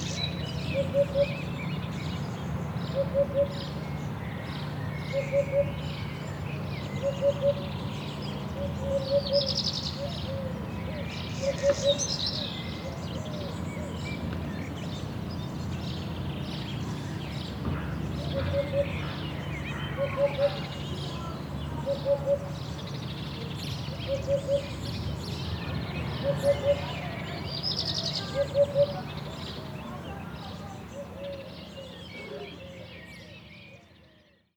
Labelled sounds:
Eurasian Hoopoe (Upupa epops)
- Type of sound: song